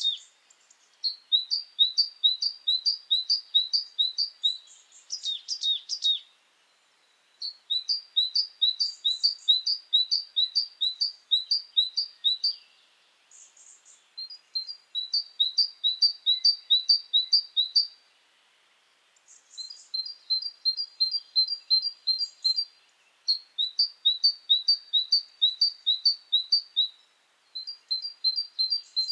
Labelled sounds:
Great Tit (Parus major)
- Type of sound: song